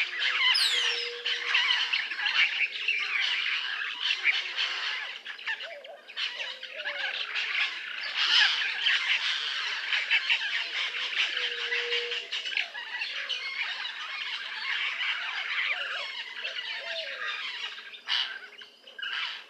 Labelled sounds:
White-fronted Amazon (Amazona albifrons)
- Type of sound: call